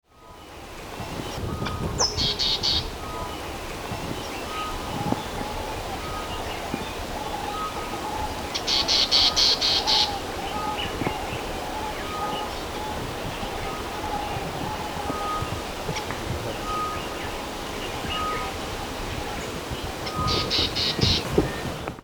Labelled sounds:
White-bellied Tit (Melaniparus albiventris)
- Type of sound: call
- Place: Gwassi Hills, Kenya
- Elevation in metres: 2100
- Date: 2017-03-27 10:10